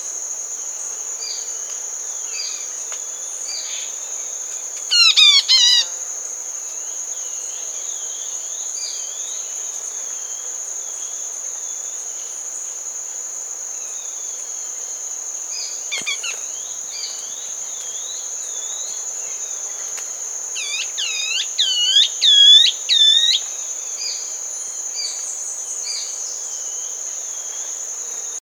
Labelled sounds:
Band-tailed Antwren (Myrmotherula urosticta)